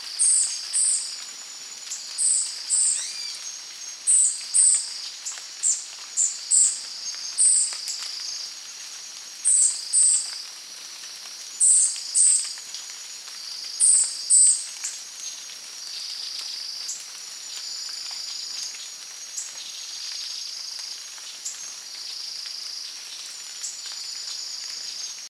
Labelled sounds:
Buzzing Flowerpecker (Dicaeum hypoleucum)
- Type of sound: call